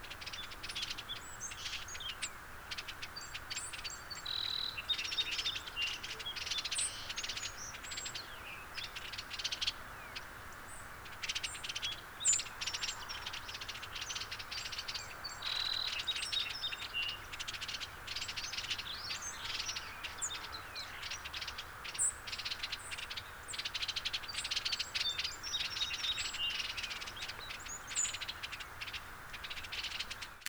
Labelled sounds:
Eastern Bluebird (Sialia sialis)
- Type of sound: call
- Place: Bensalem Township (near Riverside), Burlington County, New Jersey, United States
- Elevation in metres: 10
- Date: 2023-10-11 07:54